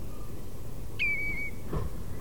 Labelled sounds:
Common Redshank (Tringa totanus)
- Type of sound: flight call, nocturnal flight call
- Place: Great Britain (near Hunmanby), North Yorkshire, England, United Kingdom
- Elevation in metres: 60
- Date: 2021-04-29 04:14